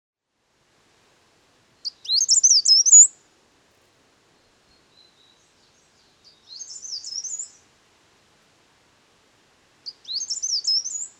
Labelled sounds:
Grey-hooded Warbler (Phylloscopus xanthoschistos)
- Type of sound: song
- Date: 2019-07-06 6:02